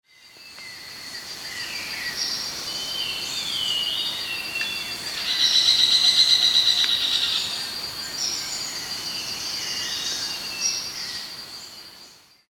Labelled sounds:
Smoky-brown Woodpecker (Leuconotopicus fumigatus)
- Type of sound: call
- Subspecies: fumigatus
- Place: Morona-Santiago: w-slope Cord. de Cutucú, Ecuador
- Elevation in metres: 1450
- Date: 2002-08-20 6:45